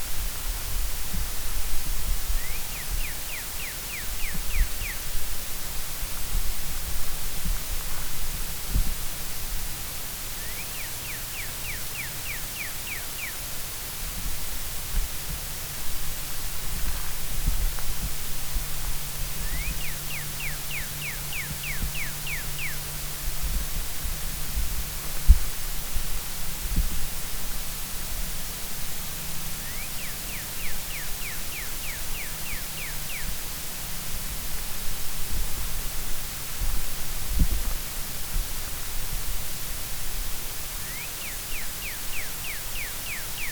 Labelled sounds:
Northern Cardinal (Cardinalis cardinalis)
- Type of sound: song